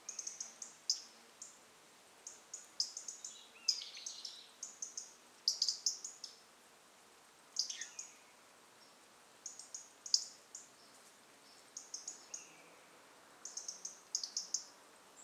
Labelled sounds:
European Robin (Erithacus rubecula)
- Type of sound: call